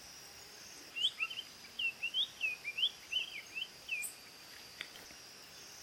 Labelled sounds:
Black-faced Tanager (Schistochlamys melanopis)
- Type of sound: song
- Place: Taquaral de Goiás, Taquaral de Goiás, Goiás, Brazil
- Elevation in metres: 750
- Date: 2022-11-15 7:37